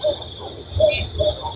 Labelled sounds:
Blyth's Rosefinch (Carpodacus grandis)
- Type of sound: call
- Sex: male
- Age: adult
- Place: Lahaul and Spiti (near Dhar Angla), Mandi Division, Himachal Pradesh, India
- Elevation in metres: 3300
- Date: 2023-06-03 18:00